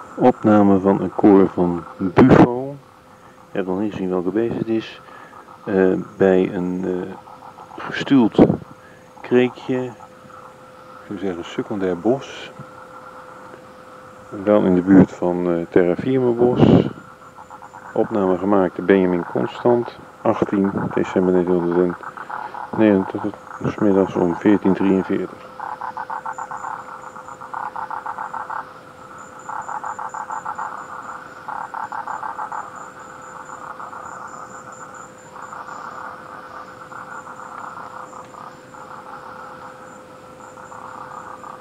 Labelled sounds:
Pepper Treefrog (Trachycephalus typhonius)